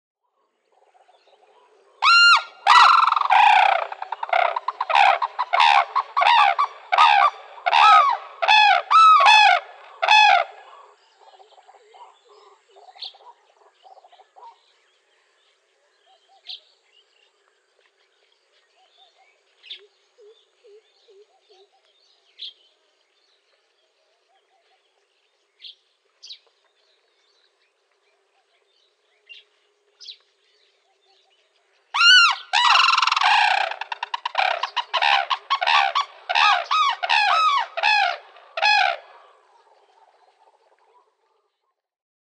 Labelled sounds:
Sarus Crane (Antigone antigone)
- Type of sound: call
- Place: Keoladeo National Park, Bharatpur, Rajasthan, India
- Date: 2019-04-06 12:00
- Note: Greeting call of a pair at close range